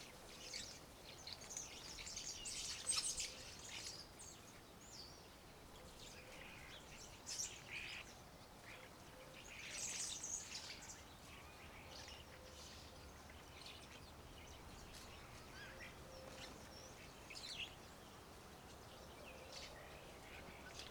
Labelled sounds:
Common Starling (Sturnus vulgaris)
- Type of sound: call